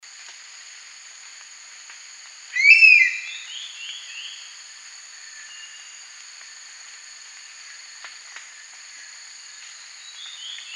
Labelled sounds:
Crested Serpent Eagle (Spilornis cheela)
- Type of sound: call
- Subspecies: abbotti
- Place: Teupah Selatan, Kabupaten Simeulue, Aceh, Indonesia
- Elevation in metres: 60
- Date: 2019-09-01 07:09